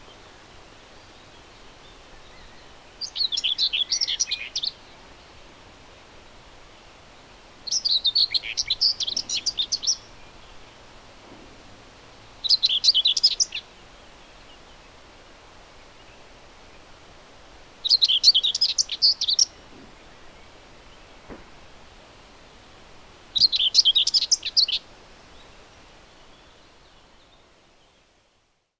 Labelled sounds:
Common Whitethroat (Curruca communis)
- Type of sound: song
- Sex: male
- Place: Arrondissement de Poitiers (near Saint-Martin-la-Pallu), Vienne, Nouvelle-Aquitaine, France
- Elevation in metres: 80
- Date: 2021-05-12 12:00